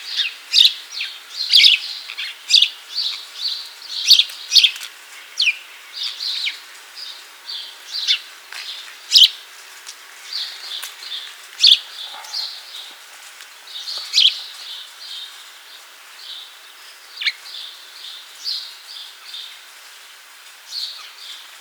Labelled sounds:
House Sparrow (Passer domesticus)
- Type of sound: various calls